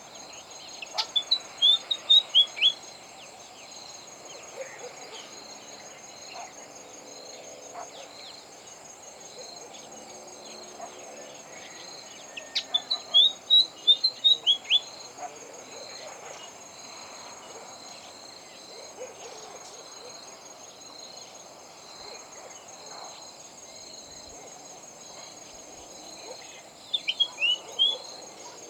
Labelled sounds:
White-spotted Fantail (Rhipidura albogularis)
- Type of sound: song
- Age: adult
- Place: Hanchinal, Bijapur, Karnataka, India
- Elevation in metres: 550
- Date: 2020-03-31 06:30